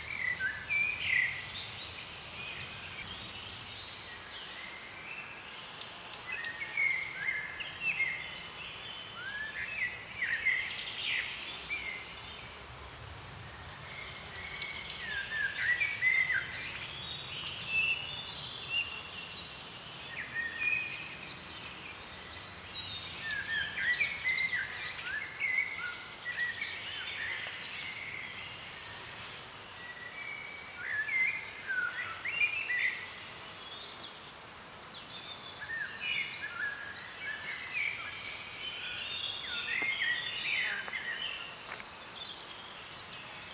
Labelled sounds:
Collared Flycatcher (Ficedula albicollis)
- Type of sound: song